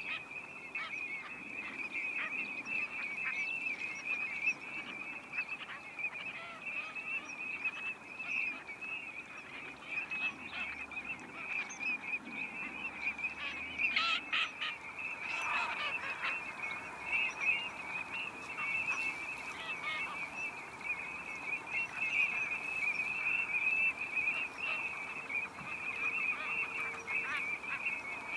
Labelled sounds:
Eurasian Teal (Anas crecca)
- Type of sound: call